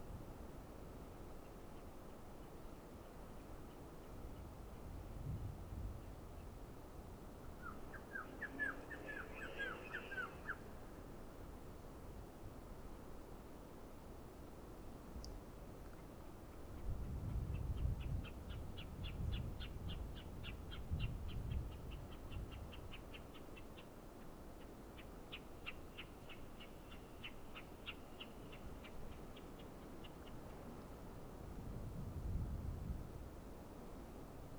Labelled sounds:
Fuegian Snipe (Gallinago stricklandii)
- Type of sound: nocturnal flight call